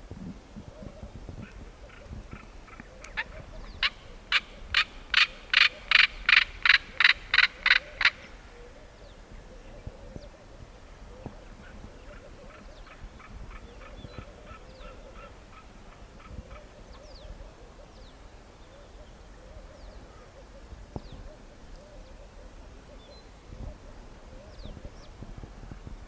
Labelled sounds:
Northern Black Korhaan (Afrotis afraoides)
- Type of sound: call